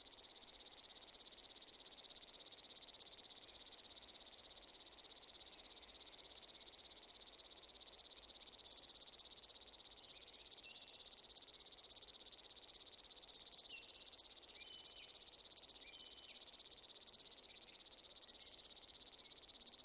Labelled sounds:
River Warbler (Locustella fluviatilis)
- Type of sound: song